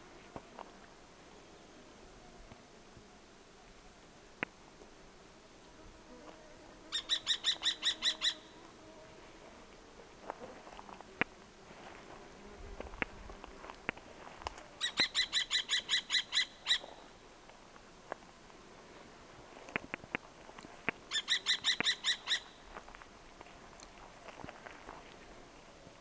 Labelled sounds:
Common Kestrel (Falco tinnunculus)
- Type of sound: alarm call